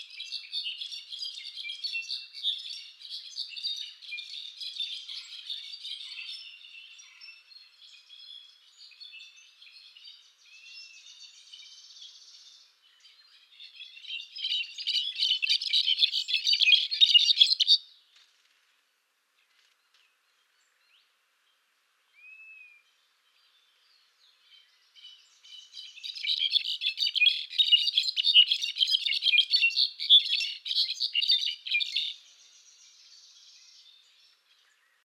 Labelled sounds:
Brown-backed Solitaire (Myadestes occidentalis)
- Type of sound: song